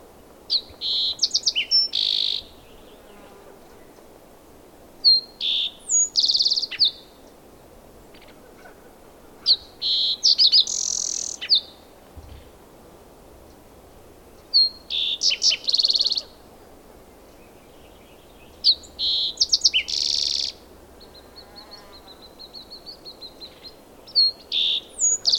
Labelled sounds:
Green-tailed Towhee (Pipilo chlorurus)
- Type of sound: song